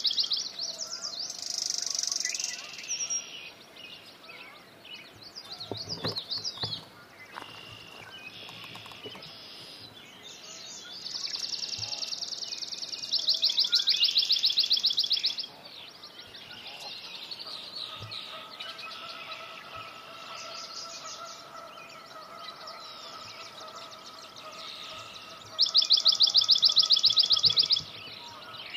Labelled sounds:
Swamp Sparrow (Melospiza georgiana)
- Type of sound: song